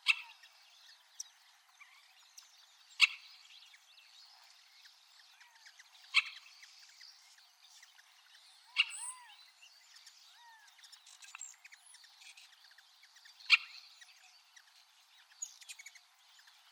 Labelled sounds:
Bullock's Oriole (Icterus bullockii)
- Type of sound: call